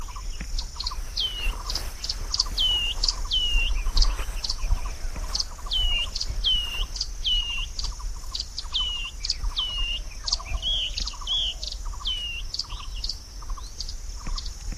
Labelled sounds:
Jerdon's Babbler (Chrysomma altirostre)
- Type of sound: song
- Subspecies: griseigulare
- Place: Dibru-Saikhowa NP, Assam, India
- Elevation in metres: 42
- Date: 2010-12-20